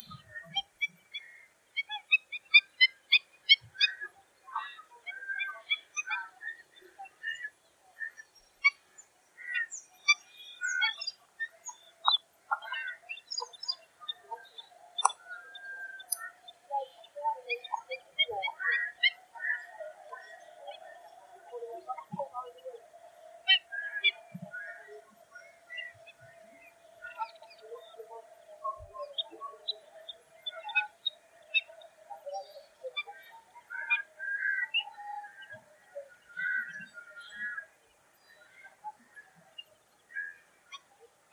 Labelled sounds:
Black-winged Stilt (Himantopus himantopus)
- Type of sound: alarm call, call
- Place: Ernakulam, Ernakulam, Kerala, India
- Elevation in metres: 0
- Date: 2015-08-30 09:00